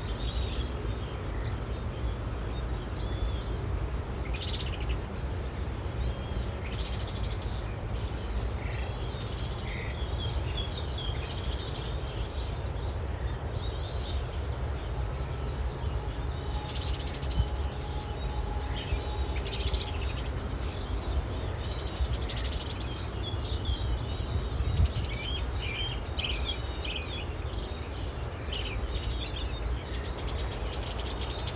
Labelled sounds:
Brown-headed Thrush (Turdus chrysolaus)